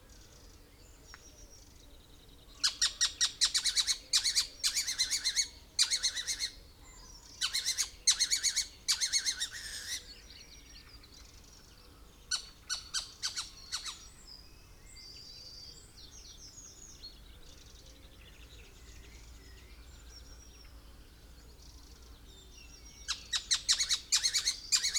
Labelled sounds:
Little Owl (Athene noctua)
- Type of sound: alarm call, call
- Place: Ryedale District (near Helperthorpe), North Yorkshire, England, United Kingdom
- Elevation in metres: 70
- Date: 2017-04-02 06:03